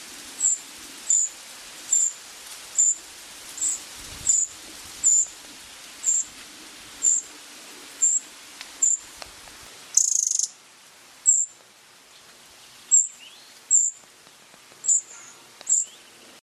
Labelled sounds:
Eurasian Wren (Troglodytes troglodytes)
- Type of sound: begging call
- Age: adult, juvenile
- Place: Pléhédel, Côtes-d'Armor, Bretagne, France
- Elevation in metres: 90
- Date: 2022-07-10 09:30